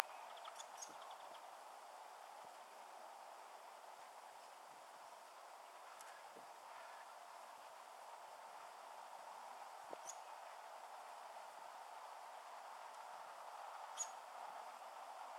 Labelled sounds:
Meadow Pipit (Anthus pratensis)
- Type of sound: call
- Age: adult
- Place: Arrondissement Dendermonde (near Buggenhout), East Flanders, Flanders, Belgium
- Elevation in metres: 20
- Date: 2023-12-13 12:00
- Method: in the hand
- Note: calling from a branch of a sapling, distance around 7m